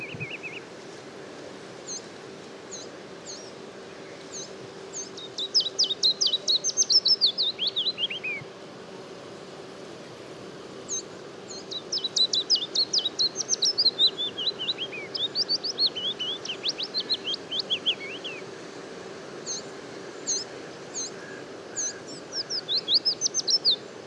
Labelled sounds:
Willow Warbler (Phylloscopus trochilus)
- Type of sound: aberrant, song
- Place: Ireland (near Mallow), Cork, County Cork, Ireland
- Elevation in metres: 60
- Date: 2021-06-27 13:00